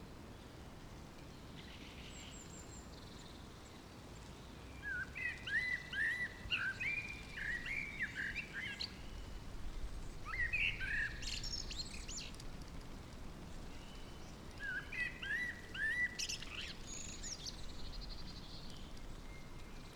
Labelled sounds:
Common Blackbird (Turdus merula)
- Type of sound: song